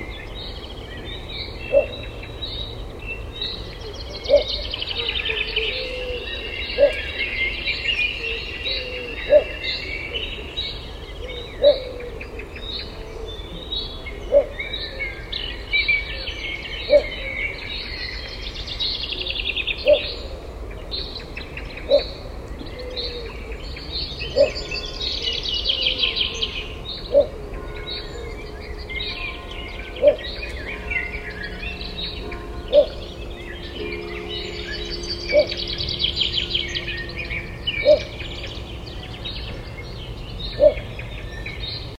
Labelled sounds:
Little Bittern (Ixobrychus minutus)
- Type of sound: song